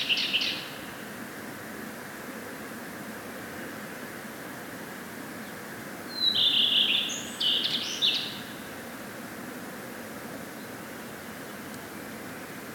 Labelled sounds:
Common Redstart (Phoenicurus phoenicurus)
- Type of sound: song